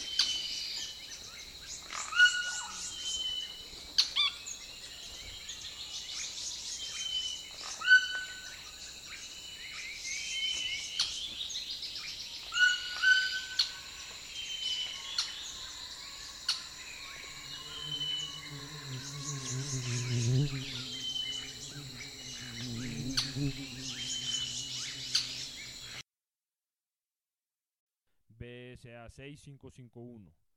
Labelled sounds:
Olive-backed Foliage-gleaner (Automolus infuscatus)